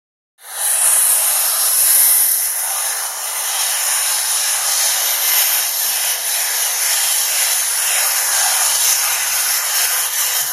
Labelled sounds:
Oilbird (Steatornis caripensis)
- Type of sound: alarm call
- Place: Cueva Del Condor, Doradal, Antioquia, Colombia
- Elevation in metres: 600
- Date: 2018-09-11 14:30